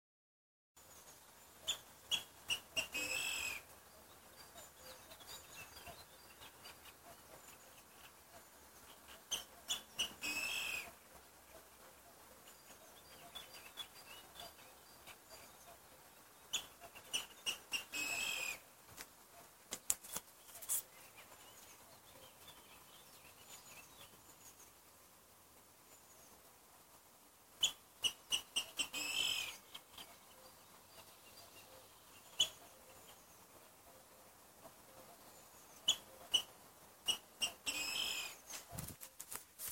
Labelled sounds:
Water Rail (Rallus aquaticus)
- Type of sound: song
- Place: Le Bourget-du-Lac, Savoie, Auvergne-Rhône-Alpes, France
- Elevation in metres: 240
- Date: 2017-04-15 14:00
- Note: Similar to XC344982